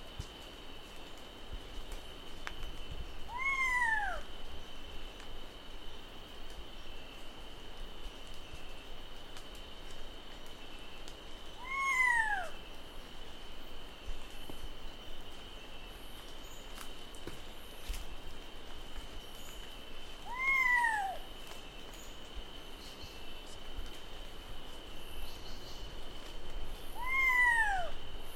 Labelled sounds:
Mottled Owl (Strix virgata)
- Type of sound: song